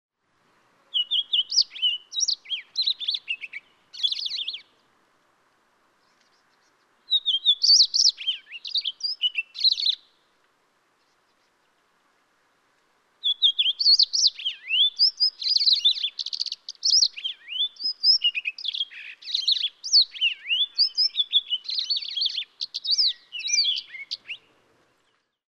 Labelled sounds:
White-throated Canary (Crithagra albogularis)
- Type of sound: song
- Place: Skitteryskloof, Tangua, Western Cape, South Africa
- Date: 2017-09-18 12:00